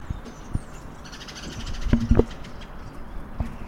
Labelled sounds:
Black-throated Thrush (Turdus atrogularis)
- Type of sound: alarm call, call
- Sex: female
- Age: adult
- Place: Hoograven-Noord, Utrecht, Utrecht, Netherlands
- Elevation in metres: 0
- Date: 2021-01-02 17:01
- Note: A call I would describe as an alarm or agitated call. From its favorite apple tree. Recorded from my balcony. Just before it got too dark